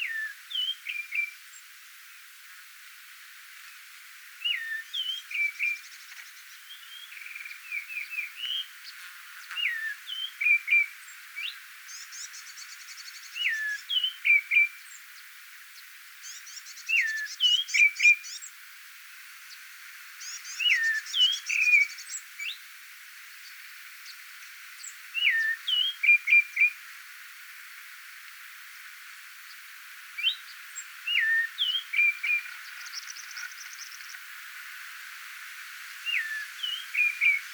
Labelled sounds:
Abyssinian Ground Thrush (Geokichla piaggiae)
- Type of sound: song